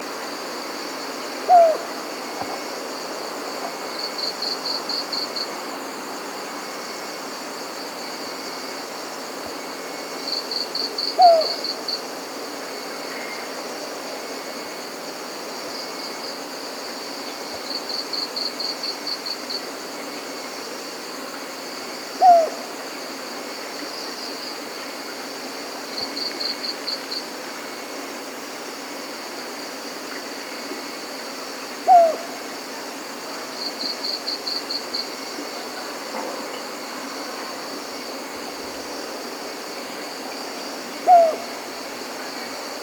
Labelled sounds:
Collared Scops Owl (Otus lettia)
- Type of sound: song
- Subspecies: umbratilis
- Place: Qizi Bay, Hainan Sheng, China
- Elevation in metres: 60
- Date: 2018-12-06 22:30